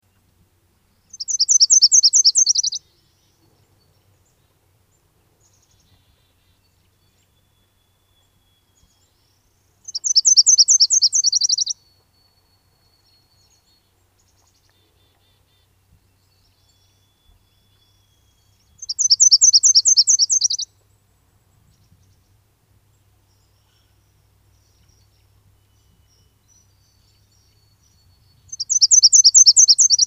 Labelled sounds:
Nashville Warbler (Leiothlypis ruficapilla)
- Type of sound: song
- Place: Chase Brook Bridge, North Maine Woods, Aroostook Co., Maine, United States
- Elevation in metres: 600
- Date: 2010-05-12 08:00